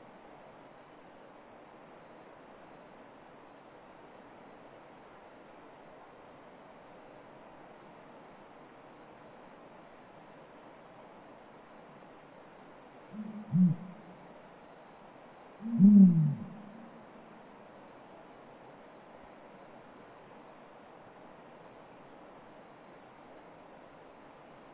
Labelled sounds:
Blakiston's Fish Owl (Bubo blakistoni)
- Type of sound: duet